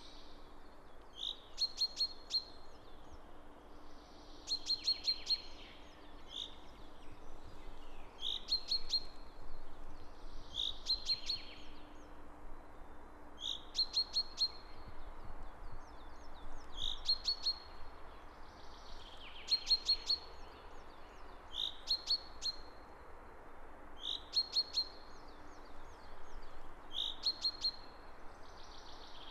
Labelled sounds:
Common Chaffinch (Fringilla coelebs)
- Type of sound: call